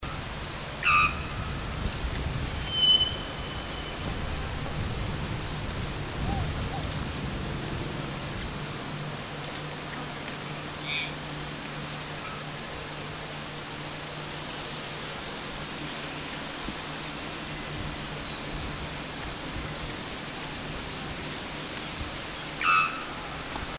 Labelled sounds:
Three-wattled Bellbird (Procnias tricarunculatus)
- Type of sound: song
- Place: La Ensenada, Costa Rica
- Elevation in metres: 10
- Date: 2014-01-16 14:30